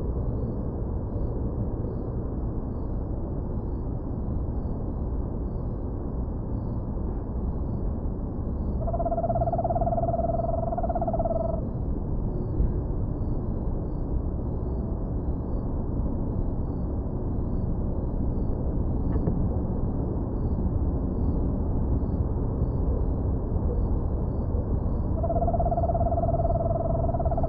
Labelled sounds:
Eastern Screech Owl (Megascops asio)
- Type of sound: song